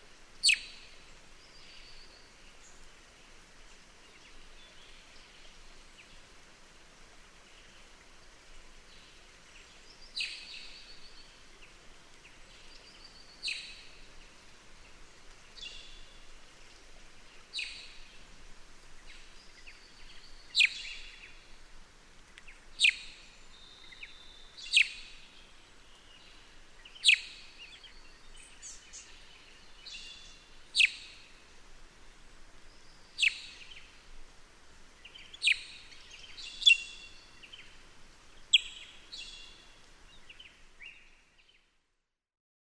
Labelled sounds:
Crescent Honeyeater (Phylidonyris pyrrhopterus)
- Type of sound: call